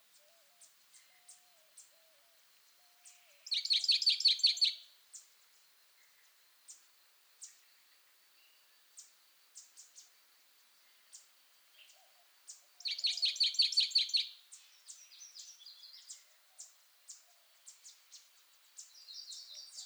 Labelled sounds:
Canyon Towhee (Melozone fusca)
- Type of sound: song